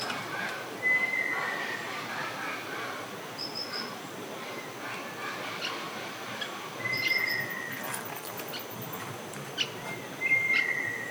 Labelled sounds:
Ochre-bellied Flycatcher (Mionectes oleagineus)
- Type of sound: call